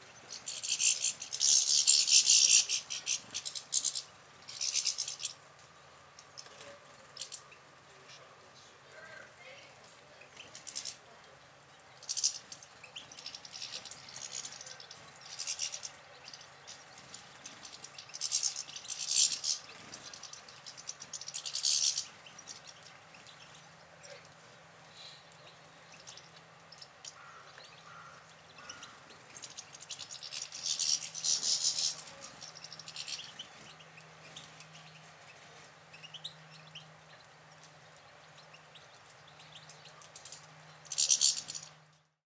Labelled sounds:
European Goldfinch (Carduelis carduelis)
- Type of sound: call